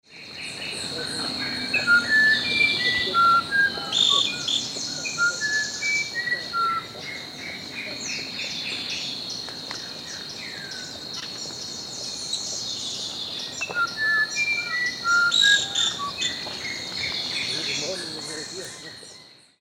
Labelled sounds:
Musician Wren (Cyphorhinus arada)
- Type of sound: song
- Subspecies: salvini
- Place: Napo: 3 km NW Guagua Sumaco, Ecuador
- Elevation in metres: 1260
- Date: 1996-08-27 06:20